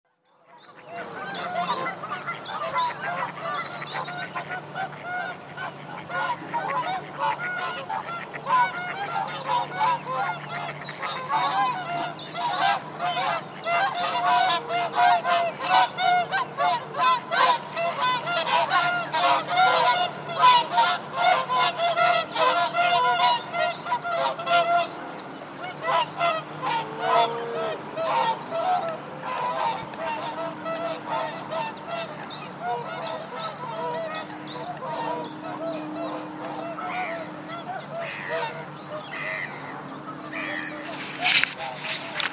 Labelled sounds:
Whooper Swan (Cygnus cygnus)
- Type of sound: flight call
- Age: adult, juvenile
- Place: Carsington Water, Derbyshire, England, United Kingdom
- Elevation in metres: 220
- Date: 2022-04-03 08:30
- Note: Flight calls as mixed flock of adult and immature birds departed the site